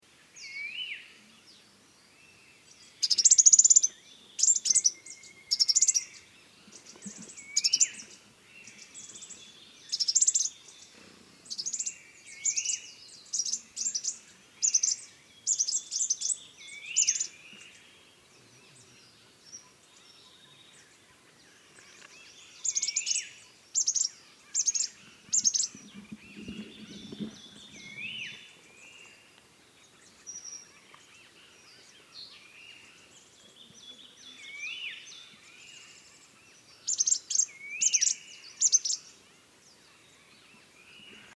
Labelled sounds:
Green-tailed Sunbird (Aethopyga nipalensis)
- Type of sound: call
- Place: Sunderview, Eaglenest, Arunachal Pradesh, India
- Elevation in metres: 2400
- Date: 2019-04-23 07:30